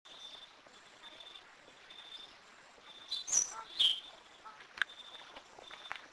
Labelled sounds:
Orange-billed Nightingale-Thrush (Catharus aurantiirostris)
- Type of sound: song
- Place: above La Concepcion, Managua, Nicaragua
- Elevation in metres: 730
- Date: 2011-07-26 11:30
- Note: three note scratchy song; brushy hillside